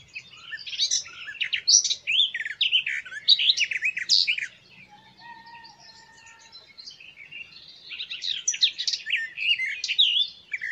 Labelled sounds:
Garden Warbler (Sylvia borin)
- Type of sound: song